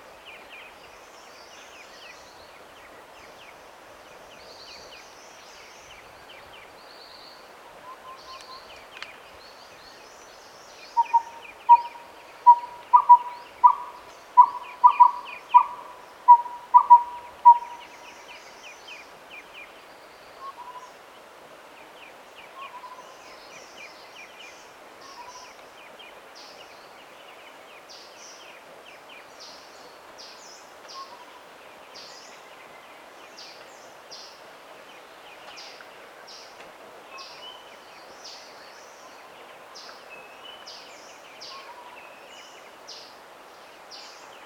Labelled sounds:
Collared Owlet (Taenioptynx brodiei)
- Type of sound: song